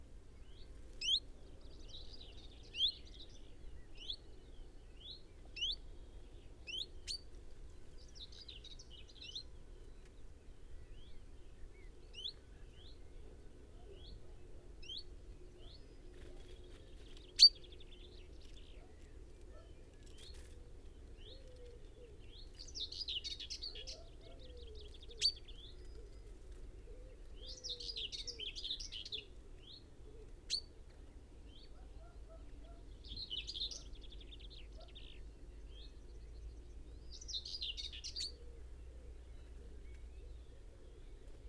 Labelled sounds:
Common Chiffchaff (Phylloscopus collybita)
- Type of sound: call
- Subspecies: collybita
- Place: Ryedale District (near Helperthorpe), North Yorkshire, England, United Kingdom
- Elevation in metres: 80
- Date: 2022-05-28 08:00